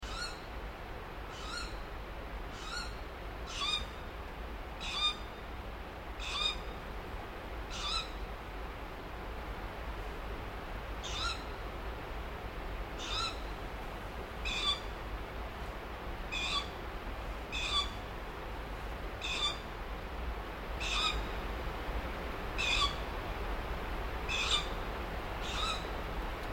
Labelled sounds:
Tawny Owl (Strix aluco)
- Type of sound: begging call
- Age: juvenile
- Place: Chamrousse, Isère, Auvergne-Rhône-Alpes, France
- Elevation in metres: 1600
- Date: 2020-08-10 02:30
- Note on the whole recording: Jeune hulotte réclamant sa pitance. Il est très certainement perché dans les épicéas en bordure de la station